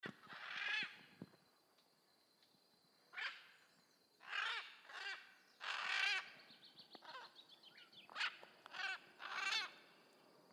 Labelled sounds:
Blue-and-yellow Macaw (Ara ararauna)
- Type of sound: flight call
- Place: Alto Paraiso, Goias, Brazil
- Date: 2013-09-17 7:51